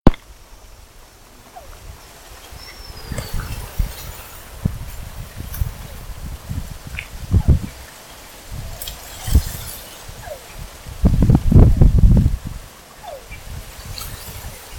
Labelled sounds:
White-tailed Nightjar (Hydropsalis cayennensis)
- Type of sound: call
- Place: Durika Foothills, Costa Rica
- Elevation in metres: 1339
- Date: 2019-03-06 19:00